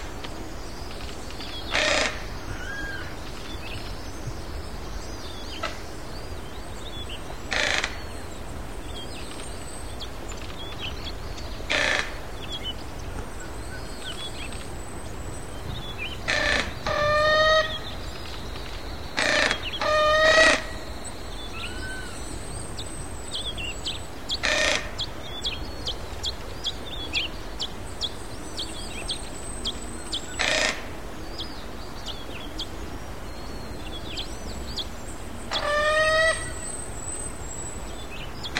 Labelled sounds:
Hooded Mountain Toucan (Andigena cucullata)
- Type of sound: Calls, song, etc
- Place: Chojña Khota, first lower camp; near Inquisivi, La Paz, Bolivia
- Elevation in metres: 3100
- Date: 1993-11-26 6:10
- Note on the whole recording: Two birds, poss. only one calling